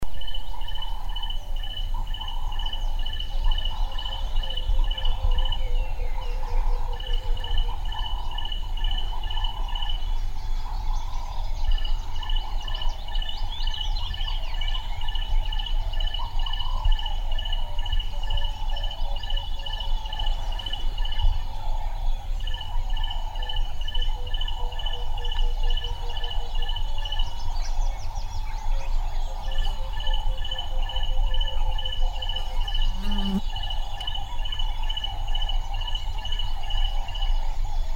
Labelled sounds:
Stierling's Wren-Warbler (Calamonastes stierlingi)
- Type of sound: song
- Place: Hwange, Matabeleland North Province, Zimbabwe
- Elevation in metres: 1000
- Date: 2016-12-19 08:30
- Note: Bird singing from within the canopy of Zimbabwe teak woodland (Baikiaea plurijura)